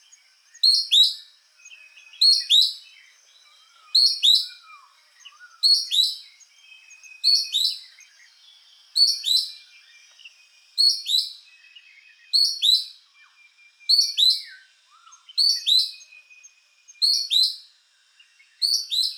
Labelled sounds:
Hodgson's Hawk-Cuckoo (Hierococcyx nisicolor)
- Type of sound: song
- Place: Pak Sha O, Sai Kung District, New Territories, Hong Kong, China
- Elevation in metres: 70
- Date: 2021-04-06 19:00
- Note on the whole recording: Evergreen broadleaf secondary forest and shrubland. Normalised, 8dB NR, 24dB HP 1kHz